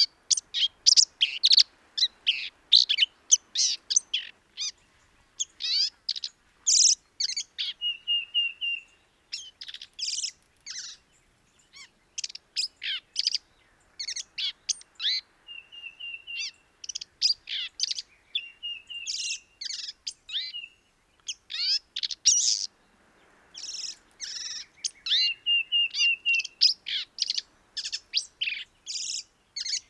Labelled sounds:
Black-capped Vireo (Vireo atricapilla)
- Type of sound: song